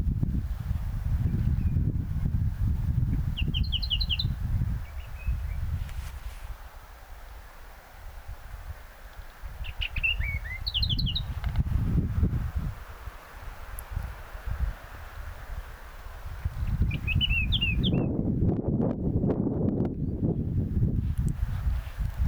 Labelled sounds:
Layard's Warbler (Curruca layardi)
- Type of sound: call